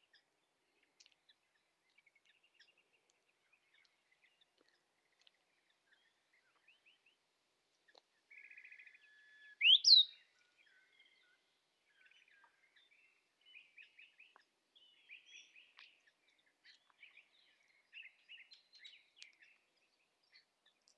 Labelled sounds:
Brown-flanked Bush Warbler (Horornis fortipes)
- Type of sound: song